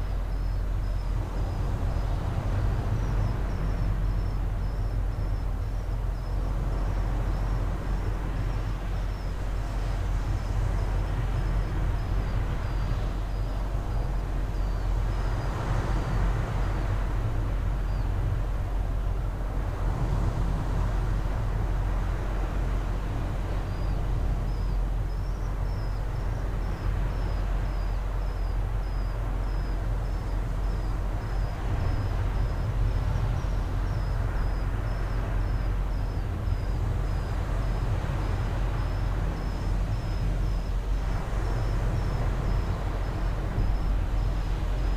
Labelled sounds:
White-rumped Swift (Apus caffer)
- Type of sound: begging call